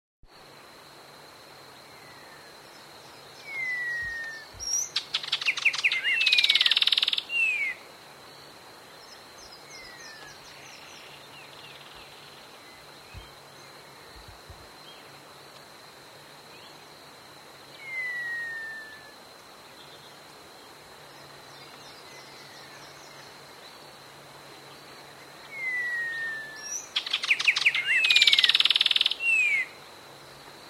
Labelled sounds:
Black-winged Saltator (Saltator atripennis)
- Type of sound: song
- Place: RNA Arrierito Antioqueño, Anorí, Antioquia, Colombia
- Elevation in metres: 1600
- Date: 2007-06-12